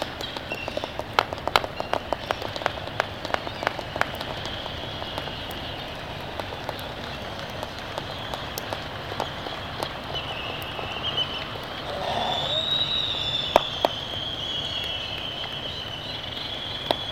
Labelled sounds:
Laysan Albatross (Phoebastria immutabilis)